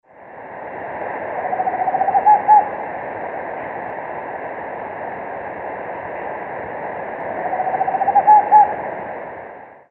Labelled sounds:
Tropical Screech Owl (Megascops choliba)
- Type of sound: song
- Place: PP Mocona, Misiones, Argentina